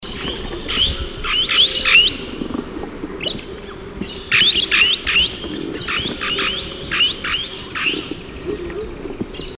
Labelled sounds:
Blue-headed Parrot (Pionus menstruus)
- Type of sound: flight call
- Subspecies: menstruus
- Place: Sucumbíos: 'La Selva Jungle Lodge', n bank Río Napo, Ecuador
- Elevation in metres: 230
- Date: 1992-01-22